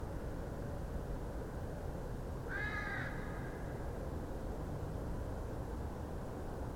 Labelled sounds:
Carrion Crow (Corvus corone)
- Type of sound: call
- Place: Ferrol (cerca de Narón), A Coruña, Galicia, Spain
- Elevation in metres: 10
- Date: 2021-08-17 08:00